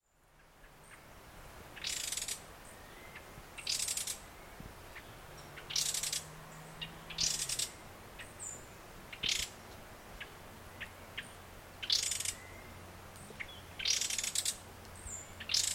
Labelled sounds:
Grey-breasted Wood Wren (Henicorhina leucophrys)
- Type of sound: call
- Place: Volcan Poas NP, Costa Rica
- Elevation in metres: 2300
- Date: 2015-07-07 14:00
- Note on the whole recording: Pair calling on edge of mature forest on steep slope